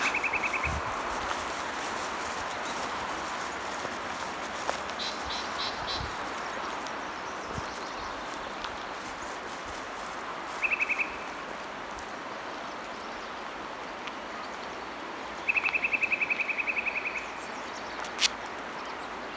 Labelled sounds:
Yellow-breasted Chat (Icteria virens)
- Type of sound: song
- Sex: male
- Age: adult
- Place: Old St Vrain Rd, Boulder Cty, CO, United States
- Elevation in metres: 1700
- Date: 2021-05-23 8:32
- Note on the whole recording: natural vocalization from a dry hillside with rabbitbrush and mountain mahogany near a stream